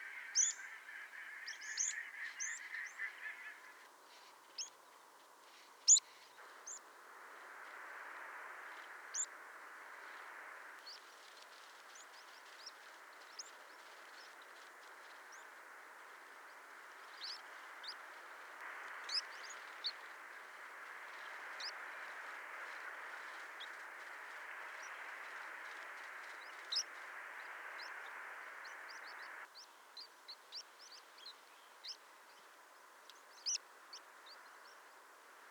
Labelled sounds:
European Rock Pipit (Anthus petrosus)